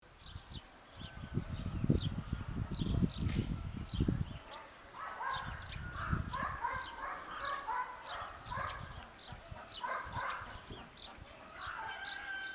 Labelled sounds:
House Sparrow (Passer domesticus)
- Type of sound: call
- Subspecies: domesticus
- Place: Toky, Pidvolochys'kyi district, Ternopil's'ka oblast, Ukraine
- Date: 2017-03-06 10:55